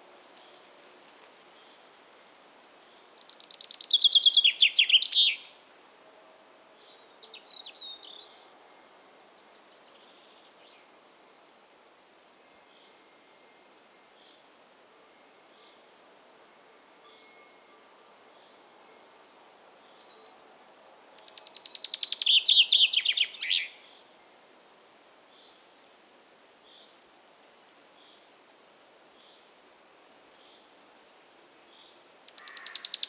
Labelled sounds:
Common Chaffinch (Fringilla coelebs)
- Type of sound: song